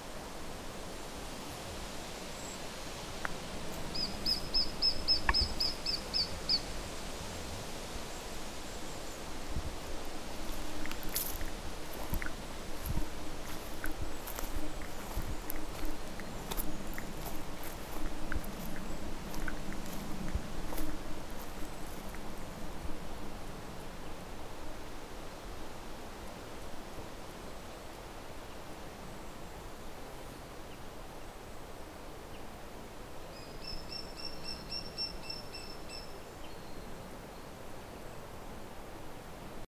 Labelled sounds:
Lesser Spotted Woodpecker (Dryobates minor)
- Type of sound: call